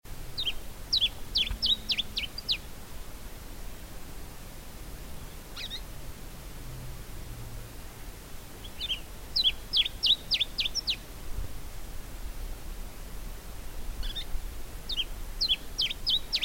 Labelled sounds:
Cape Bunting (Emberiza capensis)
- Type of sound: call
- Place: Cradock, Stormberg District, Eastern Cape, South Africa
- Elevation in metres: 1000
- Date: 2016-02-07 08:00